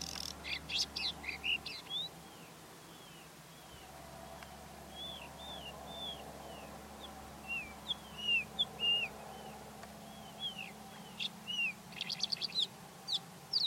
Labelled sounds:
Sabota Lark (Calendulauda sabota)
- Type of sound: mimicking